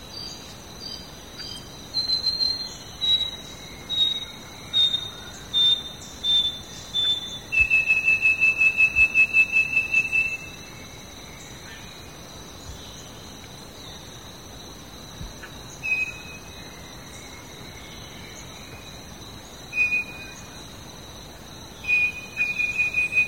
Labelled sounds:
Southern Nightingale-Wren (Microcerculus marginatus)
- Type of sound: Two songs